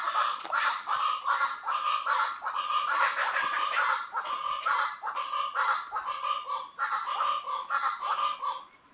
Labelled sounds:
Little Chachalaca (Ortalis motmot)
- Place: Presidente Figueiredo, Amazonas, Brazil
- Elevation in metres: 120
- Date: 2020-12-24 15:00